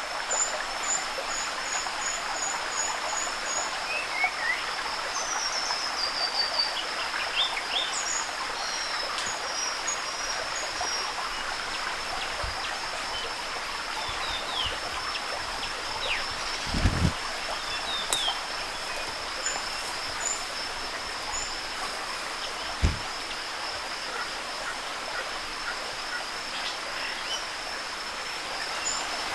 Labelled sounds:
White-crowned Forktail (Enicurus leschenaulti)
- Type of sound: song
- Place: Huang Sha, (near He Cun, Wuyuan) Jiangxi, China
- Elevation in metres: 190
- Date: 2010-10-03 09:00
- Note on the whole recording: Two adults chasing each other in woodland adjacent to a stream with at least one bird singing